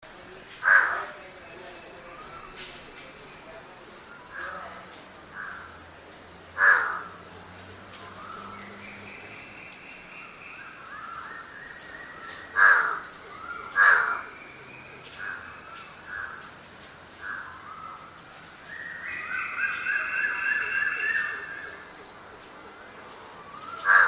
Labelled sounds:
Indian Jungle Crow (Corvus culminatus)
- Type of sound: call
- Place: Thiruvananthapuram, Kerala, India
- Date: 2006-02-04 08:00